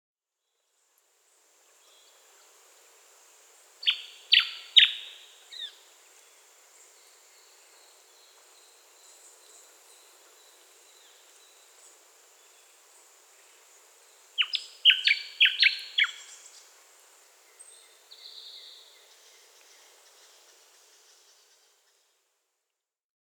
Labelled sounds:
Yellow-faced Honeyeater (Caligavis chrysops)
- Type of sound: song
- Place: Enfield State Forest, New South Wales, Australia
- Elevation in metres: 1100
- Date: 2020-06-26 08:00